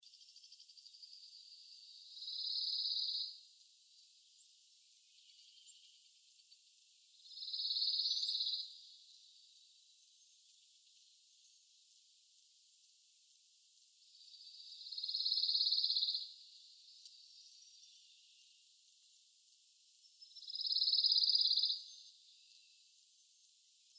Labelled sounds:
Pine Warbler (Setophaga pinus)
- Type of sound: song
- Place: Watts Flats Wildlife Management Area, Harmony Township (near Ashville), Chautauqua County, New York, United States
- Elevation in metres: 440
- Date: 2019-04-22 08:30
- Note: Wilson's Snipe, Canada Goose